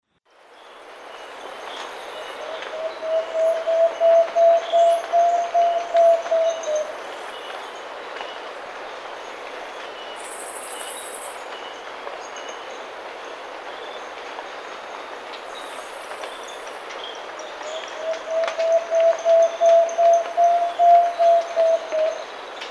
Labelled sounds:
Plain-backed Antpitta (Grallaria haplonota)
- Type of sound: song
- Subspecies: parambae
- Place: Esmeraldas: El Cristal Alto, Río Pachamama valley, Ecuador
- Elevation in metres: 1250